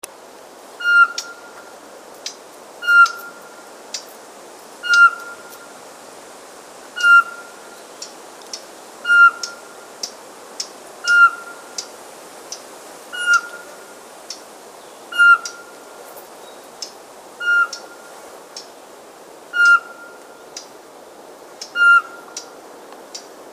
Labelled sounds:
Eurasian Pygmy Owl (Glaucidium passerinum)
- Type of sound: song
- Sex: male
- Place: Gmina Resko, West Pomeranian, Poland
- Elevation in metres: 50
- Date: 2014-07-02 13:00